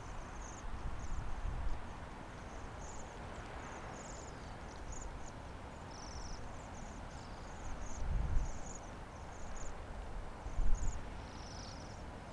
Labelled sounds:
Bohemian Waxwing (Bombycilla garrulus)